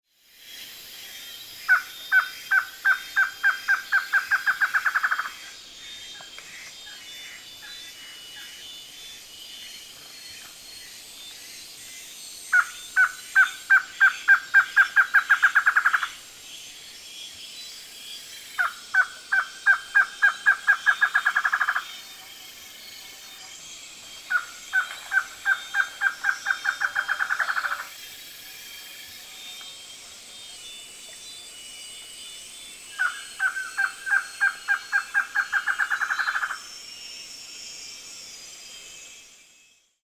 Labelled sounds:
Natterer's Slaty Antshrike (Thamnophilus stictocephalus)
- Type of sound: song
- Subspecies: stictocephalus
- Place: Cristalino Jungle Lodge, MT, Brazil
- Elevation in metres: 200
- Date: 2011-08-07 6:40
- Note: Natural vocalization. In lush forest by river, a bit unusual